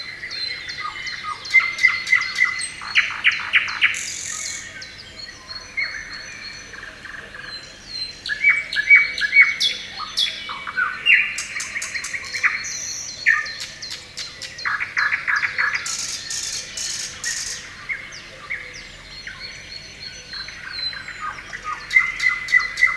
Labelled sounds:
Thrush Nightingale (Luscinia luscinia)
- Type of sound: song